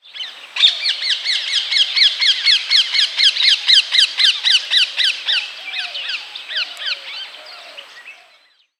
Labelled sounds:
Rose-ringed Parakeet (Psittacula krameri)
- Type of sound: call
- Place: Bardia National Park, Bheri, Mid-Western Region, Nepal
- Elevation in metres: 180
- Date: 2012-12-10 16:30